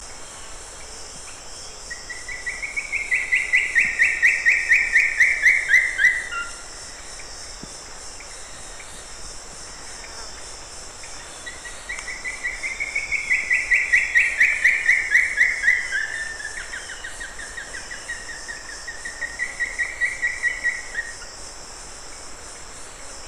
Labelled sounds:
Buff-throated Woodcreeper (Xiphorhynchus guttatus)
- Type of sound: song
- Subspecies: polystictus
- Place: Lower Rio Caura area, Bolivar, Venezuela
- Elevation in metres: 50
- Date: 1997-03-24 10:30
- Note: ID certainty 100%. (Archiv. tape 57 side A track 13 seq. A)